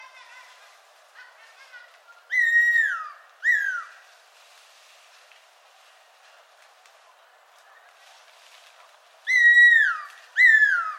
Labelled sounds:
Cuckoo Roller (Leptosomus discolor)
- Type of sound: song
- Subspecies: intermedius
- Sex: male
- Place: Pomoni, Anjouan, Comoros
- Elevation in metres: 460
- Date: 2017-10-15 14:00